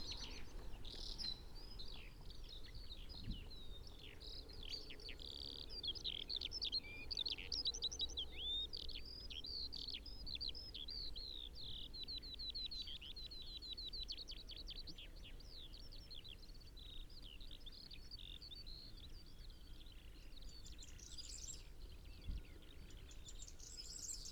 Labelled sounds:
Eurasian Skylark (Alauda arvensis)
- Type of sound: song
- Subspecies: arvensis
- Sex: male
- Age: adult
- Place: Ryedale District (near Helperthorpe), North Yorkshire, England, United Kingdom
- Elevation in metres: 80
- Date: 2021-02-21 07:52